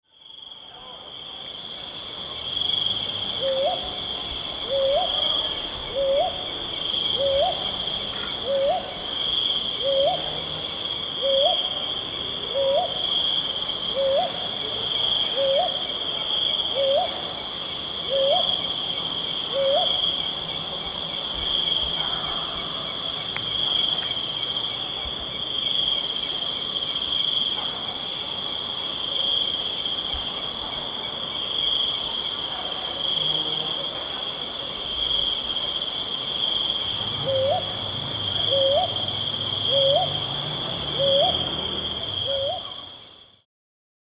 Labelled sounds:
Brown Hawk-Owl (Ninox scutulata)
- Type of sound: song
- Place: Cat Tien National Park, Cochinchina, Vietnam
- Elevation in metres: 370